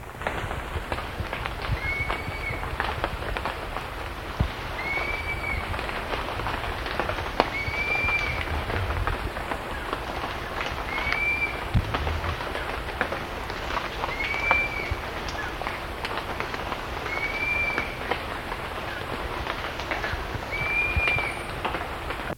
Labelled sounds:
Dusky-capped Flycatcher (Myiarchus tuberculifer)
- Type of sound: song
- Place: Sumaco, trail to Camp 1, Provincia de Napo, Ecuador
- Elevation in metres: 1600
- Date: 2004-04-10 04:00